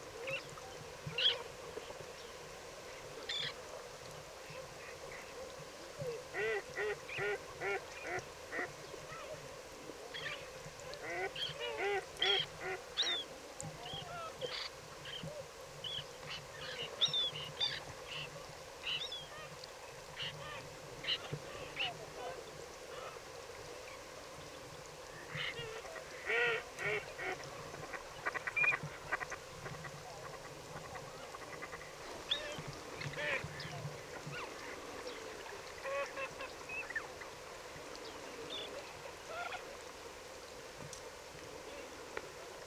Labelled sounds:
White-winged Tern (Chlidonias leucopterus)
- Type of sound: flight call